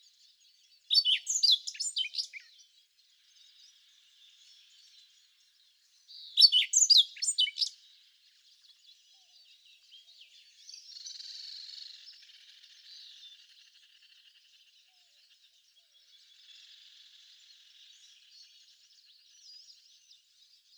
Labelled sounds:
Orange-billed Nightingale-Thrush (Catharus aurantiirostris)
- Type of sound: song
- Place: Santa Cecilia Jalieza, Santo Tomás Jalieza, Oaxaca, Mexico
- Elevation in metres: 1700
- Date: 2021-06-19 09:30